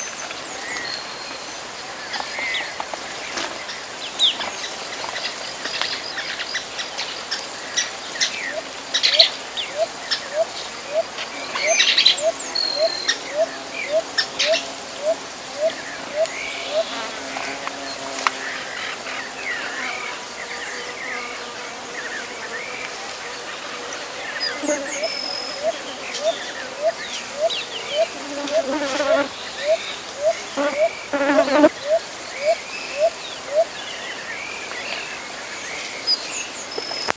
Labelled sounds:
Plain-breasted Ground Dove (Columbina minuta)
- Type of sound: song